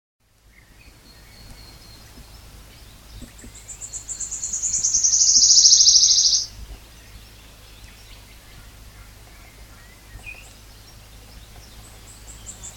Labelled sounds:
Wood Warbler (Phylloscopus sibilatrix)
- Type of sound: song
- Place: Borovata gora, Strelcha, Pazardzhik Province, Bulgaria
- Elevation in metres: 480
- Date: 2015-05-13 15:43